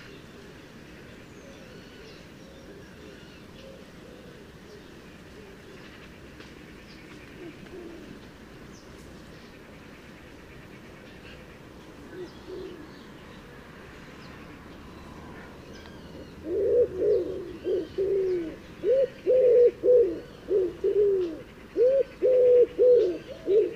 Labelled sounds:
Common Wood Pigeon (Columba palumbus)
- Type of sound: song